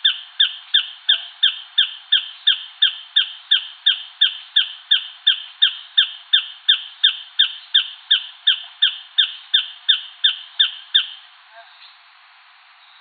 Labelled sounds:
Choco Tapaculo (Scytalopus chocoensis)
- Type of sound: song